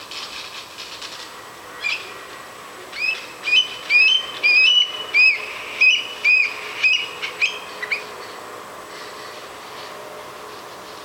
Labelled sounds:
Eurasian Stone-curlew (Burhinus oedicnemus)
- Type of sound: nocturnal flight call
- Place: Premià de Mar, Spain
- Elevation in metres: 0
- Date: 2022-04-01 01:00